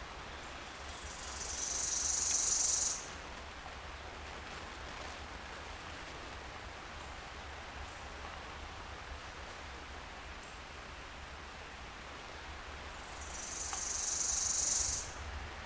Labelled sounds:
Worm-eating Warbler (Helmitheros vermivorum)
- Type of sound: song